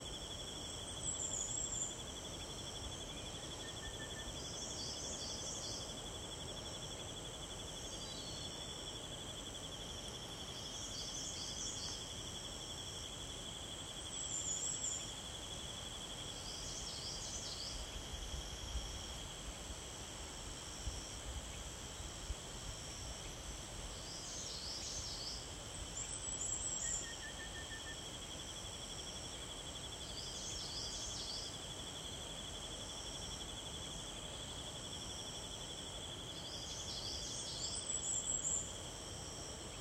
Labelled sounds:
Chestnut-crowned Warbler (Phylloscopus castaniceps)
- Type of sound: song
- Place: Jiangjiazhai, Baoshan, Yunnan, China
- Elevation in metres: 1800
- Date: 2022-05-18 18:42